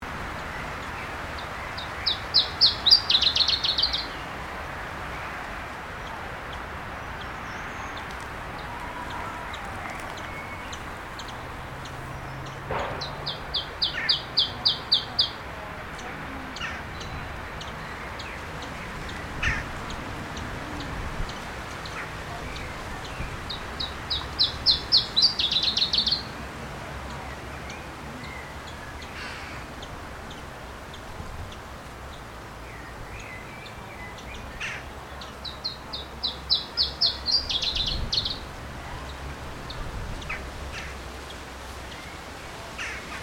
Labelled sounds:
Iberian Chiffchaff (Phylloscopus ibericus)
- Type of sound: song
- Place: Haarlem, Netherlands
- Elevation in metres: 0
- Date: 2009-06-08